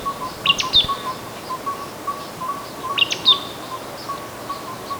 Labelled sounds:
Singing Cisticola (Cisticola cantans)
- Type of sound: song
- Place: Highridge (near Nairobi), Westlands, Nairobi County, Kenya
- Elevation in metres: 1700
- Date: 2023-06-08 07:00